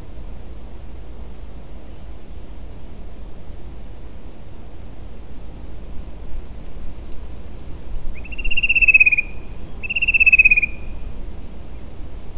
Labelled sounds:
Fan-tailed Cuckoo (Cacomantis flabelliformis)
- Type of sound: song